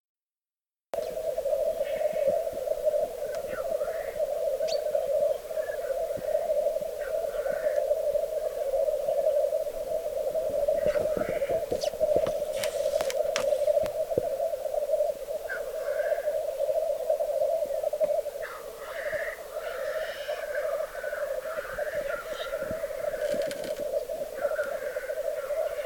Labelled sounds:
Black Grouse (Lyrurus tetrix)
- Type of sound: lek sound
- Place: Bird Safari Swedens Black Grouse Hide, Sweden
- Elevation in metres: 100
- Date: 2021-04-14 06:00
- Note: Recorded with my ZOOM H5 Handy Recorder. High Pass Filter applied with Audacity About 25 birds fighting at the lek area